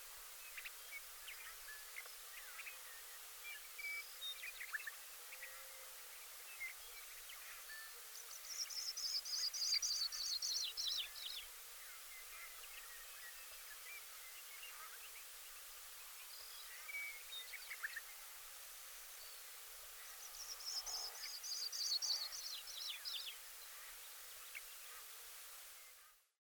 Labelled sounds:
Sprague's Pipit (Anthus spragueii)
- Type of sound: song